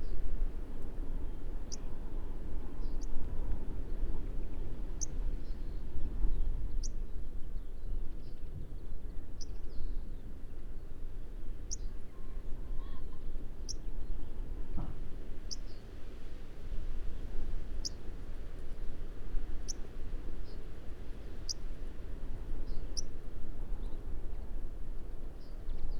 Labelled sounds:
Corn Bunting (Emberiza calandra)
- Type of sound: call